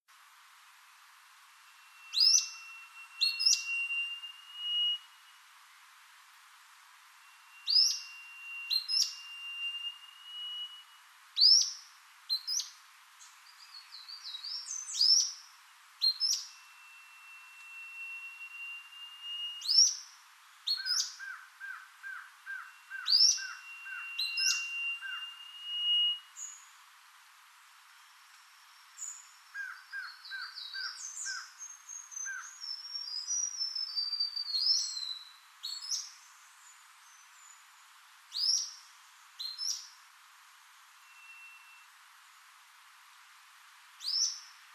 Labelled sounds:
Grey-bellied Spinetail (Synallaxis cinerascens)
- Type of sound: song
- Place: Itatiaia National Park - Agulhas Negras road, Brazil
- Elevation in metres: 1700
- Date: 2015-12-17 10:15
- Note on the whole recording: same bird as XC295866